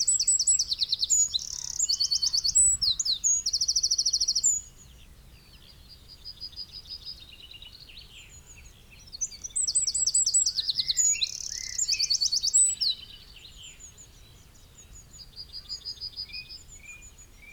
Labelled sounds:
Eurasian Wren (Troglodytes troglodytes)
- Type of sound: song